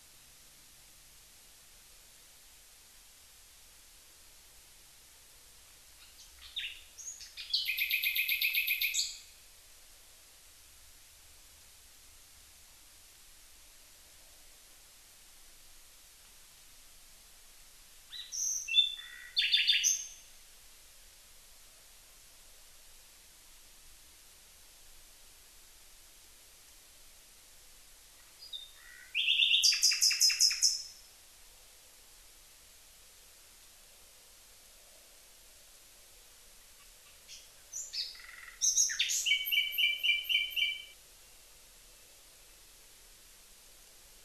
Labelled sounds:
Common Nightingale (Luscinia megarhynchos)
- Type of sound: song